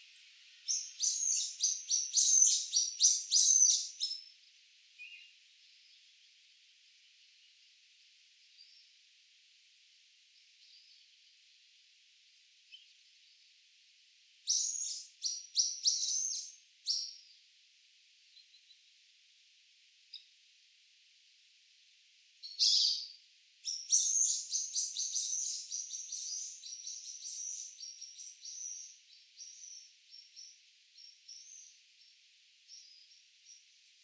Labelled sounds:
Sulphur-bellied Flycatcher (Myiodynastes luteiventris)
- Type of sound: alarm call
- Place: San Simon, Cochise County, Arizona, United States
- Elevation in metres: 1600
- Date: 2019-08-17 07:08